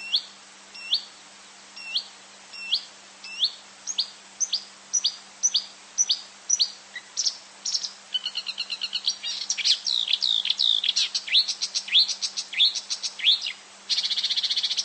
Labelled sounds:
Marsh Warbler (Acrocephalus palustris)
- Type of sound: song